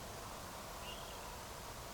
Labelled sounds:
Water Rail (Rallus aquaticus)
- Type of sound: nocturnal flight call
- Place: Arrondissement de Poitiers (near Liniers), Vienne, Nouvelle-Aquitaine, France
- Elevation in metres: 130
- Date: 2022-03-10 23:00